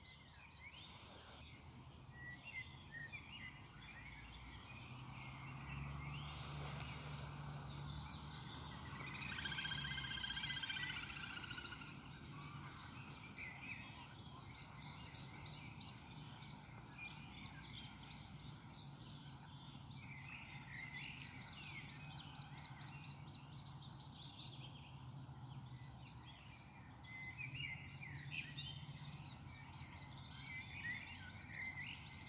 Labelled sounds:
Little Grebe (Tachybaptus ruficollis)
- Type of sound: begging call